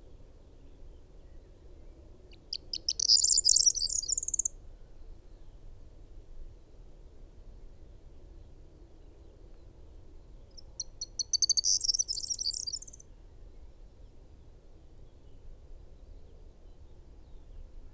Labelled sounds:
Corn Bunting (Emberiza calandra)
- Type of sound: song